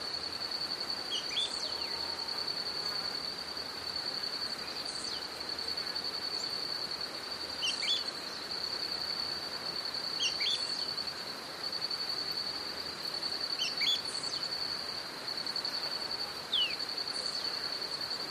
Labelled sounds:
Sooty-fronted Spinetail (Synallaxis frontalis)
- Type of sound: song
- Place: Cláudio, Minas Gerais, Brazil
- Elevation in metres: 850
- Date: 2013-04-29 08:00